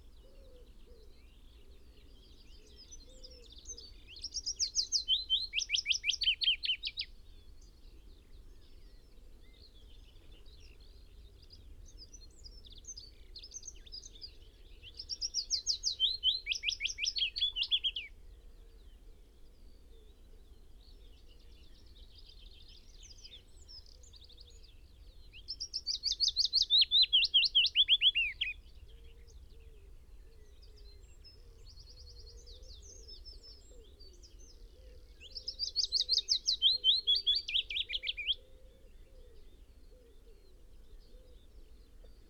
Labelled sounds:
Willow Warbler (Phylloscopus trochilus)
- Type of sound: song